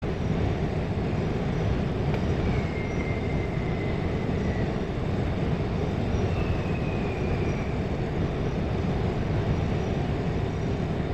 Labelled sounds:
Lesser Sooty Owl (Tyto multipunctata)
- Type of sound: call
- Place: Malanda Falls Caravan Park, Queensland, Australia
- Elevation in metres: 750
- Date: 2016-01-26 05:00
- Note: File loudended 3 times. Main background noise is Malanda Falls. Bird seemed to move as I heard it call 4 or more times, going further away. This was dark before dawn